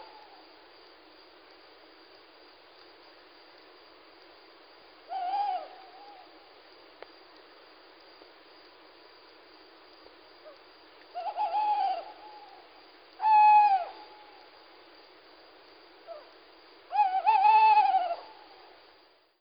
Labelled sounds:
Tawny Owl (Strix aluco)